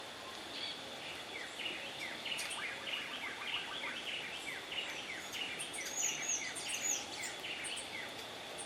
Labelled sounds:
Buff-breasted Wren (Cantorchilus leucotis)
- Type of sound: song
- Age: adult
- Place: Caturaí-Goiás Rio dos peixes, Brazil
- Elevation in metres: 700
- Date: 2023-05-07 7:05
- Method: in the hand
- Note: O Celeus obrieni que aparece ao fundo é o playback do amigo Nunes. Na ocasião a ave foi vista porém não gravada